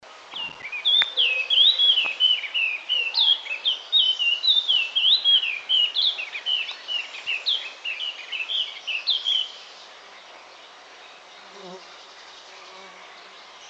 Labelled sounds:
Kikuyu White-eye (Zosterops kikuyuensis)
- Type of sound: song
- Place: Lake Naivasha lakeside, Nakuru County, Kenya
- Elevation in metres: 1900
- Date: 1998-10-11 14:00